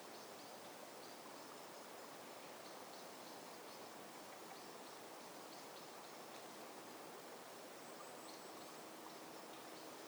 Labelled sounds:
Common Blackbird (Turdus merula)